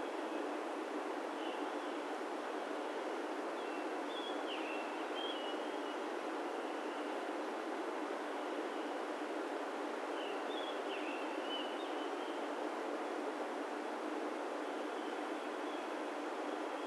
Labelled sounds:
Austral Thrush (Turdus falcklandii)